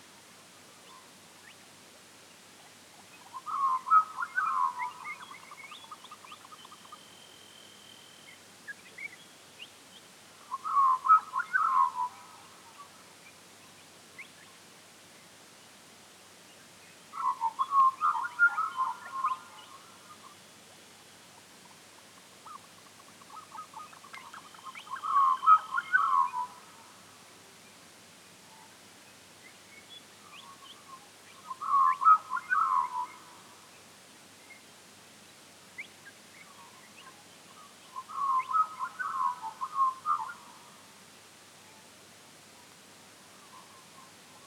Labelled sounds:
Australian Magpie (Gymnorhina tibicen)
- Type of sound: song